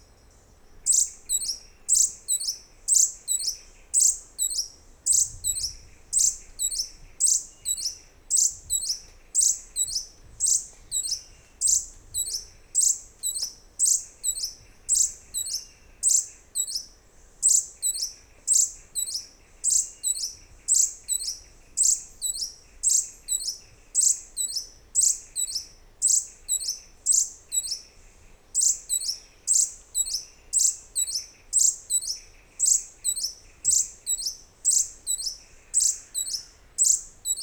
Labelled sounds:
Great-billed Hermit (Phaethornis malaris)
- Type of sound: song
- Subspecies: margarettae
- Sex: male
- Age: adult
- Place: Uruçuca, Bahia, Brazil
- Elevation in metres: 150
- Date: 2023-11-05 09:23